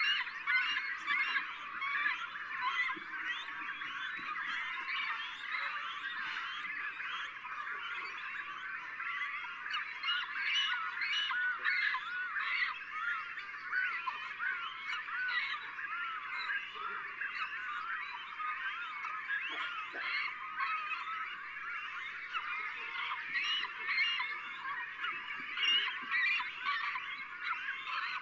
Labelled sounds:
Great Cormorant (Phalacrocorax carbo)